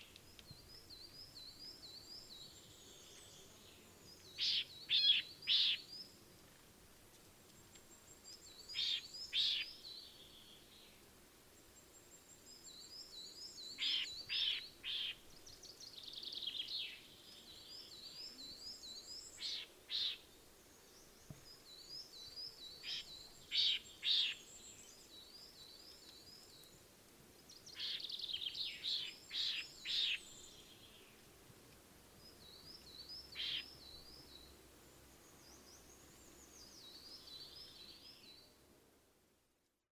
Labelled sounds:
Corsican Nuthatch (Sitta whiteheadi)
- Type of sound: call